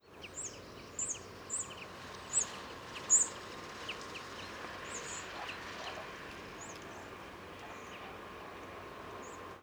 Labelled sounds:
Hawfinch (Coccothraustes coccothraustes)
- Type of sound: flight call
- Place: Arrondissement du Havre (near Sainte-Adresse), Seine-Maritime, Normandie, France
- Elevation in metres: 40
- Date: 2021-10-27 10:00
- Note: Dodotronic stéreo mic + DR05X